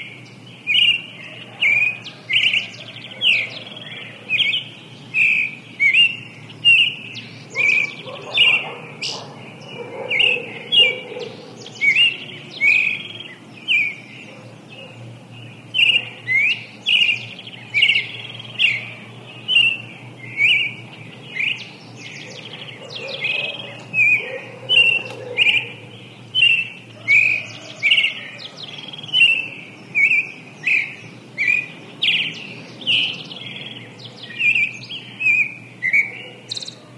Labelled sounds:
Creamy-bellied Thrush (Turdus amaurochalinus)
- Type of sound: song